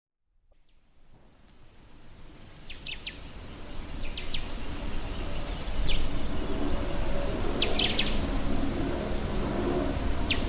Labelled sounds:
Temminck's Seedeater (Sporophila falcirostris)
- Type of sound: song
- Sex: male
- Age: adult
- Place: Bairro do Gramado, São Paulo, São Paulo, Brazil
- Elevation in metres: 800
- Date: 2010-01-22 11:02
- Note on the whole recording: Birds were feeding on "rice" seeds of native bamboos (Merostachys sp.)